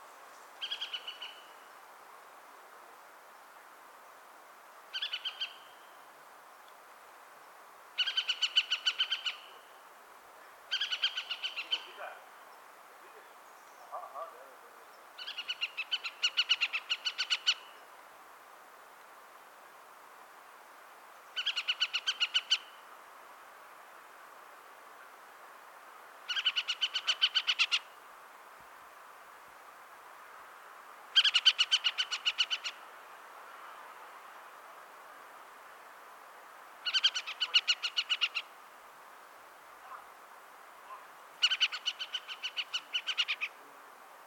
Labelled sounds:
Hen Harrier (Circus cyaneus)
- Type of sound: alarm call
- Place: Gridino, Kemsky District, Kareliya Republits, Russian Federation
- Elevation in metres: 20
- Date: 2019-07-08 12:30